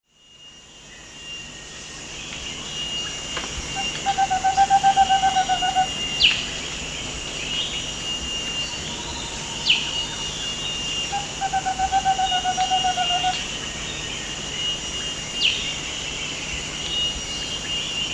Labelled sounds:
Grey-hooded Babbler (Cyanoderma bicolor)
- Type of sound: song
- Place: Danum Valley, Sabah, Borneo, Malaysia
- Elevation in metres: 240